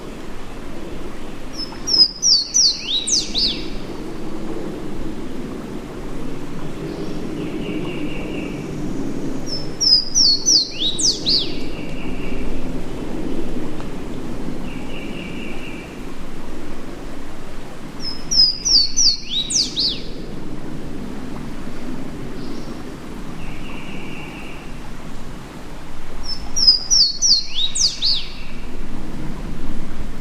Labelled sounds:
Swainson's Warbler (Limnothlypis swainsonii)
- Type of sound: song